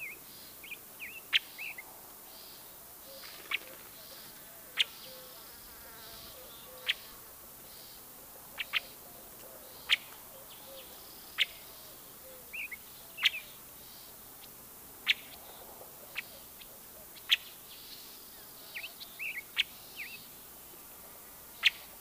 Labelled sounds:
Hepatic Tanager (Piranga hepatica)